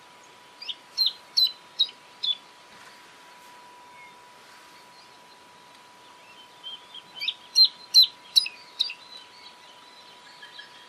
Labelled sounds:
Freckle-breasted Thornbird (Phacellodomus striaticollis)
- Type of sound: song
- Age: adult
- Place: Aceguá, Rio Grande do Sul, Brazil
- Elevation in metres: 130
- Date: 2021-11-06 8:34